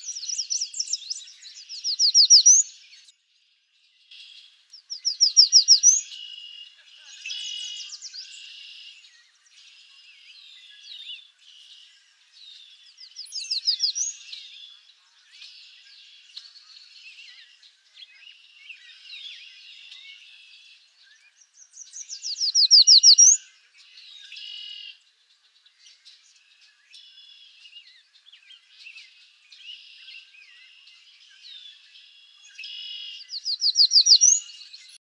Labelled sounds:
American Redstart (Setophaga ruticilla)
- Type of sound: song